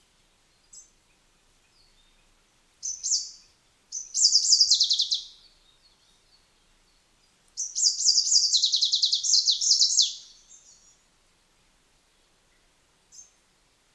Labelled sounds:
Greenish Warbler (Phylloscopus trochiloides)
- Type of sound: song